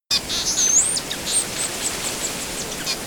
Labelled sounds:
Kilombero Weaver (Ploceus burnieri)
- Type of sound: song
- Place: Kilombero river (sailing on the river), near Ifakara bridge, Ulanga, Morogoro Region, Tanzania
- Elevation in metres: 245
- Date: 2019-06-29 14:29